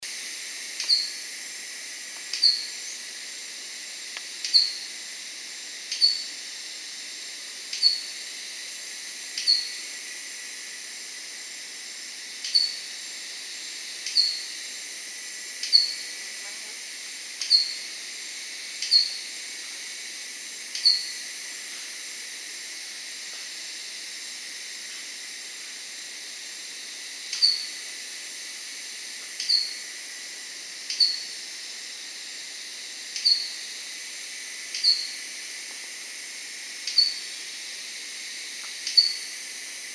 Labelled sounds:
Hair-crested Drongo (Dicrurus hottentottus)
- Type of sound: call
- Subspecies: leucops
- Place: Pos 2, Route to Mekongga, Wawo, North Kolaka Regency, South East Sulawesi, Indonesia
- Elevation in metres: 320
- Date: 2020-09-15 15:40